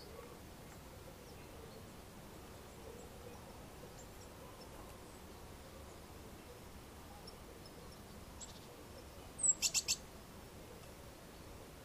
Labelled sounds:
Great Tit (Parus major)
- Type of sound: call